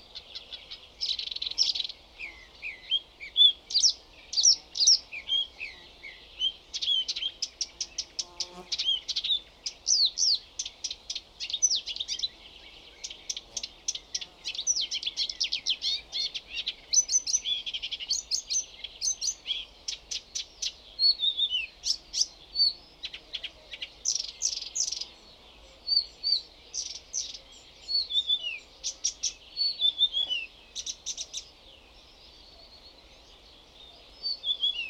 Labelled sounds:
Blyth's Reed Warbler (Acrocephalus dumetorum)
- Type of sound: song